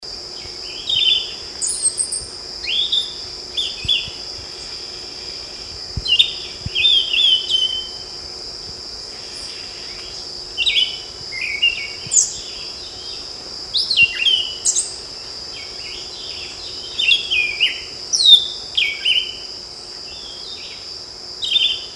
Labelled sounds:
Yellow-legged Thrush (Turdus flavipes)
- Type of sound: song
- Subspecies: venezuelensis
- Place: RNA Reinita Cielo Azul, San Vicente de Chucuri, Santander, Colombia
- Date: 2009-01-23 4:30